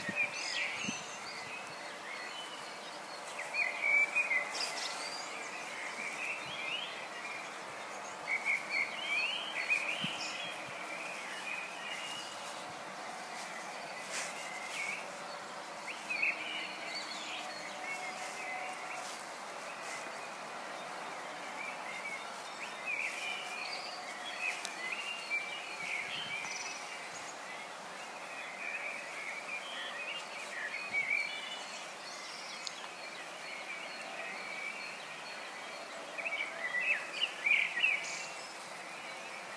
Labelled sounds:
Common Blackbird (Turdus merula)
- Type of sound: song